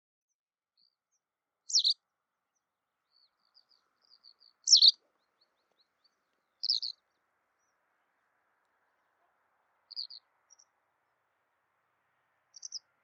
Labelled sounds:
White Wagtail (Motacilla alba)
- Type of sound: call
- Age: adult
- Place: Daviaud lim040 entry, France
- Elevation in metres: 0
- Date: 2023-04-25 11:03